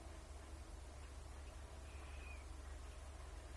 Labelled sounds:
Water Rail (Rallus aquaticus)
- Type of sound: nocturnal flight call
- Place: Region Hannover (near Uetze), Niedersachsen, Germany
- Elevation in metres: 60
- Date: 2022-03-30 00:20